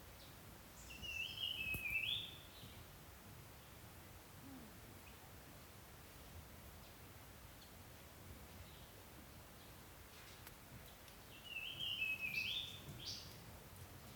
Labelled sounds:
Brown-cheeked Fulvetta (Alcippe poioicephala)
- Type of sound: song
- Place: Wild Elephant Valley, Xishuangbanna Dai Autonomous Prefecture, Yunnan, China
- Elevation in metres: 800
- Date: 2023-12-27 11:00